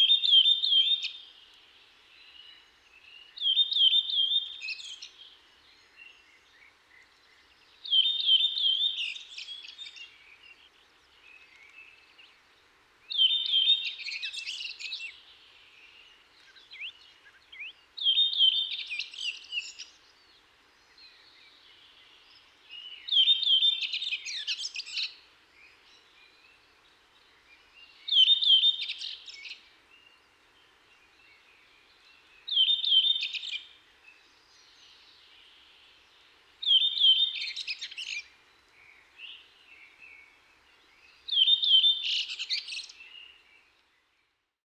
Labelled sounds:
Redwing (Turdus iliacus)
- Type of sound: song